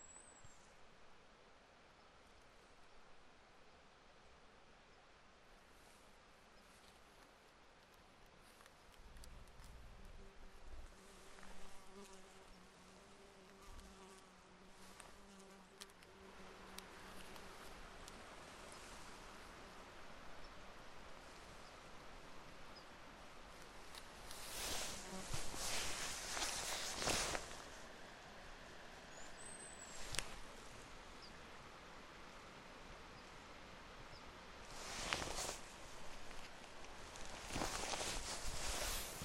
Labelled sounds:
Barred Fruiteater (Pipreola arcuata)
- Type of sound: song
- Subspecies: arcuata
- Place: Bosque Unchog, Huanuco, Peru
- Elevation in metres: 3600
- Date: 2016-08-07 07:00